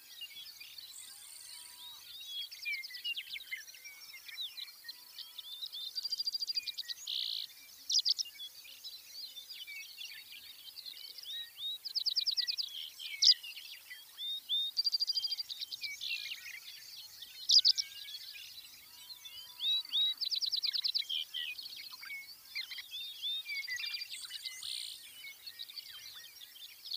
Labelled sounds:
Horned Lark (Eremophila alpestris)